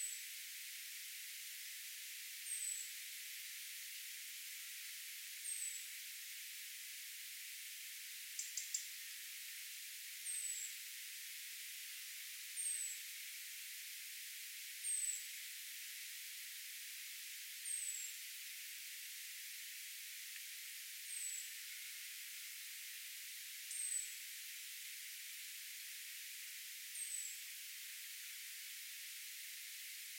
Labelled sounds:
European Robin (Erithacus rubecula)